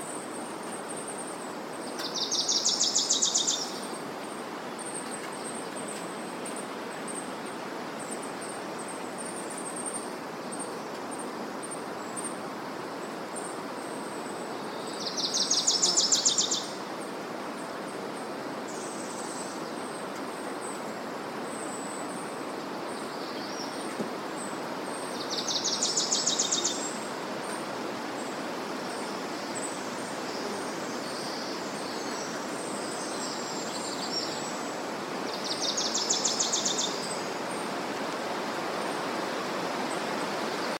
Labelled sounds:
Wilson's Warbler (Cardellina pusilla)
- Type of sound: song